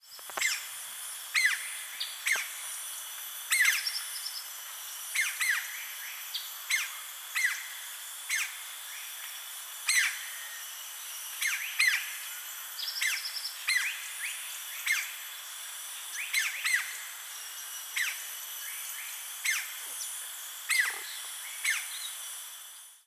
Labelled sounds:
White-bellied Woodpecker (Dryocopus javensis)
- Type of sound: song
- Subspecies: parvus
- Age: adult
- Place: Teupah Barat, Kabupaten Simeulue, Aceh, Indonesia
- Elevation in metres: 20
- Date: 2017-03-23 08:30